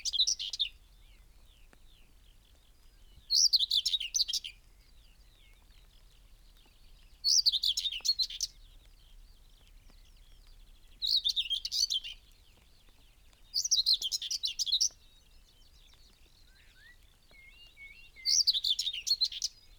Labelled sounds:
Common Whitethroat (Curruca communis)
- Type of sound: song